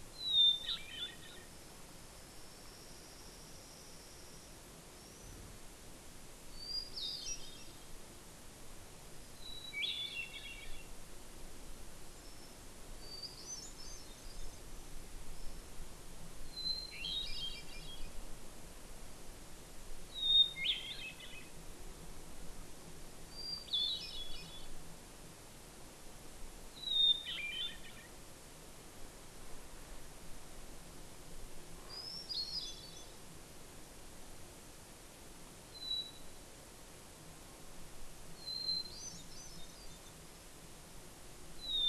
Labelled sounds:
Hermit Thrush (Catharus guttatus)
- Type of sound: song